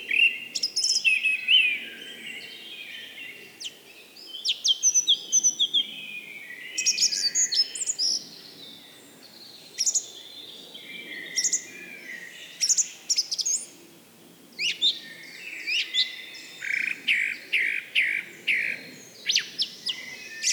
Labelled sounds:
Song Thrush (Turdus philomelos)
- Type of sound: song